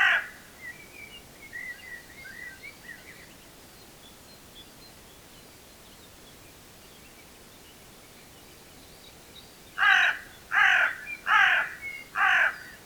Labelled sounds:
Carrion Crow (Corvus corone)
- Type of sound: call